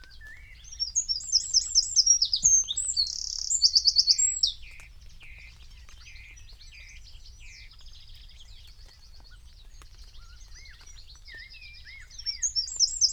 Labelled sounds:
Eurasian Wren (Troglodytes troglodytes)
- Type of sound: song